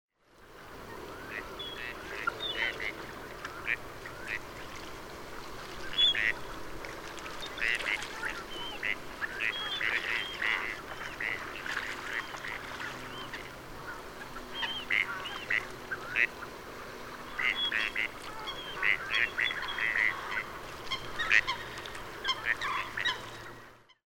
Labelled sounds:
Gadwall (Mareca strepera)
- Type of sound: call
- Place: Réserve Naturelle Du Haut Geer (near Geer), Liège, Wallonie, Belgium
- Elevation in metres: 130
- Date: 2021-01-22 15:00